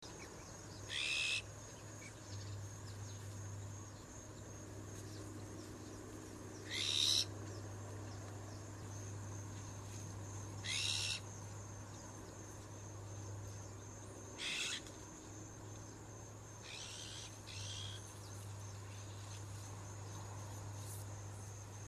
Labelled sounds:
Iberian Magpie (Cyanopica cooki)
- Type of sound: call
- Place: Ludo (Quinta do Lago near Almancil), Loulé, Faro, Portugal
- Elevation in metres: 0
- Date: 2019-08-20 13:44